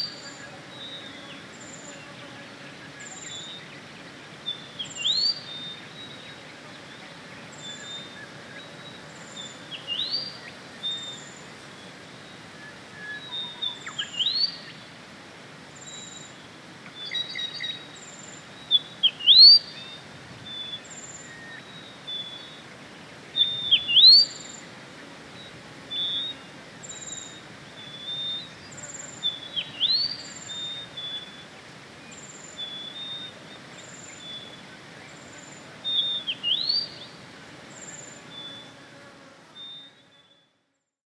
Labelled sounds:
Southern Scrub Robin (Drymodes brunneopygia)
- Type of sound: song